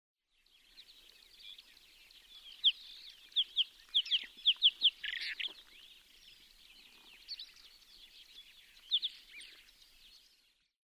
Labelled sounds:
Isabelline Wheatear (Oenanthe isabellina)
- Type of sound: song
- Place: Taukum desert, Kazakhstan
- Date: 2023-05-25 04:30